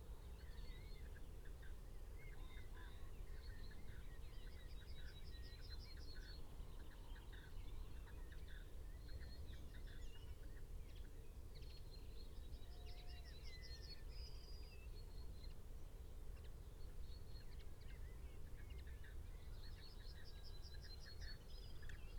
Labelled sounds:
Red-legged Partridge (Alectoris rufa)
- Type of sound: call